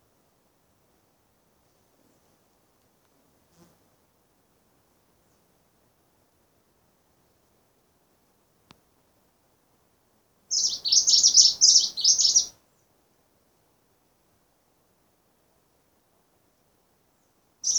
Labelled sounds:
Green Warbler (Phylloscopus nitidus)
- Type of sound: song